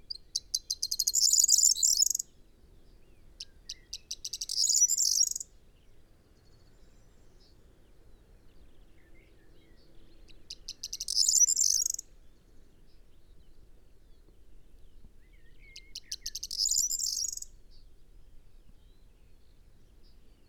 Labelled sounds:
Corn Bunting (Emberiza calandra)
- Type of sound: song